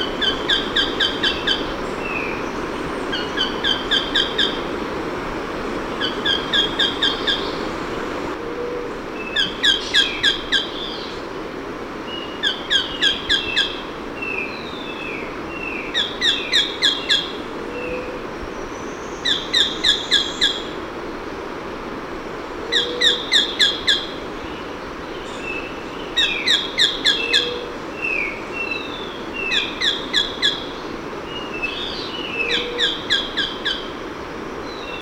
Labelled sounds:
Western Woodhaunter (Automolus virgatus)
- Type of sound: song